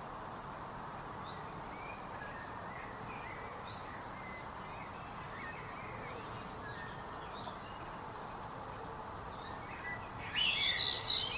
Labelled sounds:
Common Redstart (Phoenicurus phoenicurus)
- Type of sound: song